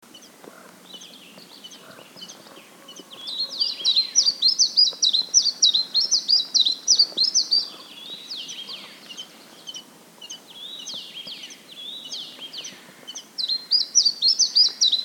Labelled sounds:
Common Chiffchaff (Phylloscopus collybita)
- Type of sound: song
- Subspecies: tristis
- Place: Ongudaysky District, Altay, Russian Federation
- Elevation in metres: 2000
- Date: 2013-06-29